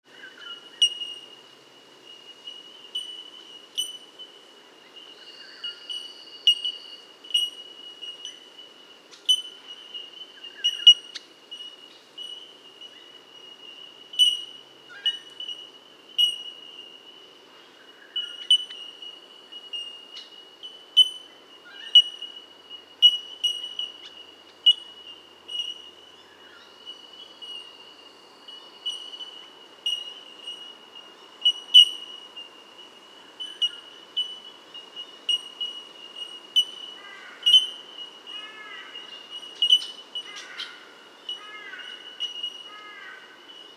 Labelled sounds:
Bell Miner (Manorina melanophrys)
- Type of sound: call
- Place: Canungra Qld, Australia
- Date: 2011-12-28 16:06